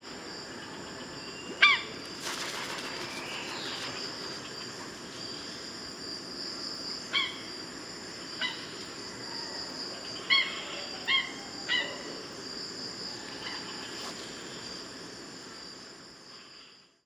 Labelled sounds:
Oriental Pied Hornbill (Anthracoceros albirostris)
- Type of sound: call
- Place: Rainforest Discovery Center, Sepilok, Sabah, Borneo, Malaysia
- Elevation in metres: 20
- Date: 2013-12-30 18:00